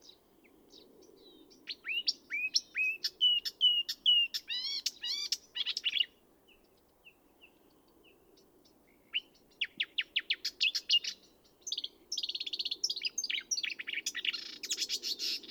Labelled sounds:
Marsh Warbler (Acrocephalus palustris)
- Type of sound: song